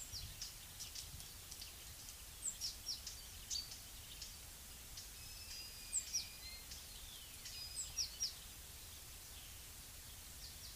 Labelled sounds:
Great Tit (Parus major)
- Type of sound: call